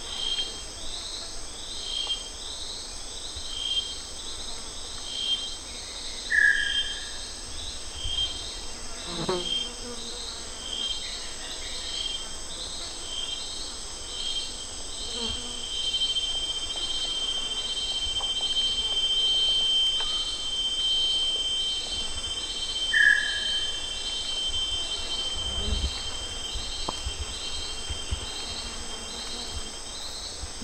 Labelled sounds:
Brown Tinamou (Crypturellus obsoletus)
- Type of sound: call